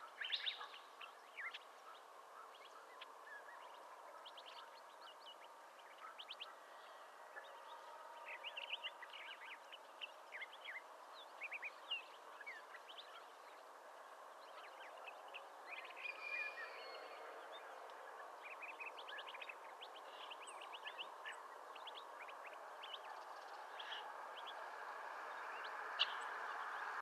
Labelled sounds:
Curve-billed Thrasher (Toxostoma curvirostre)